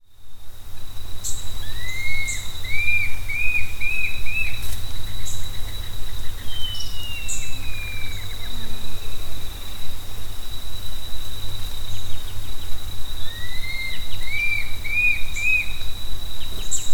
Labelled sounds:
Tufted Antshrike (Mackenziaena severa)
- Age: adult
- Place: Parque Nacional Iguazú. RN 101., Argentina
- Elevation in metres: 260
- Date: 2021-06-11 08:45